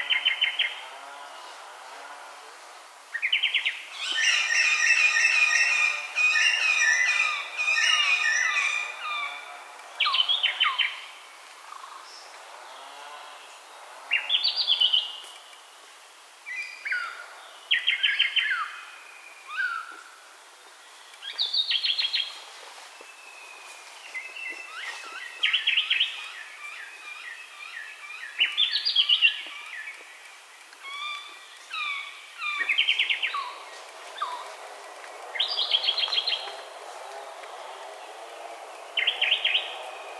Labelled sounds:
Island Thrush (Turdus poliocephalus)
- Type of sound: song